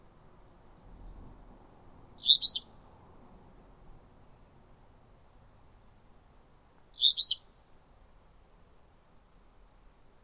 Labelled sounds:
Alder Flycatcher (Empidonax alnorum)
- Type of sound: call
- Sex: male
- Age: adult
- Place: Wasilla, Matanuska-Susitna, Alaska, United States
- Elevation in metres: 70
- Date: 2019-06-11 07:00